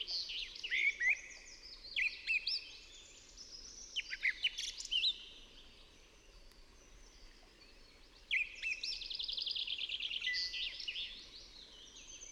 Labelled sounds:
Mistle Thrush (Turdus viscivorus)
- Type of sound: song